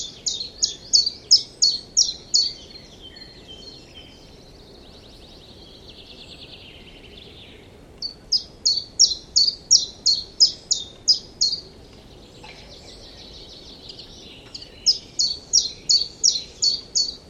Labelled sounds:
Common Chiffchaff (Phylloscopus collybita)
- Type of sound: song